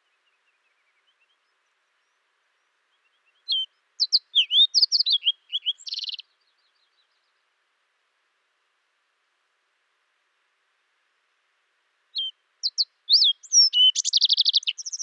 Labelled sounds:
Slate-colored Fox Sparrow (Passerella schistacea)
- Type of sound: song